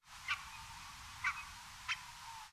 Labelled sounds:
Black Siskin (Spinus atratus)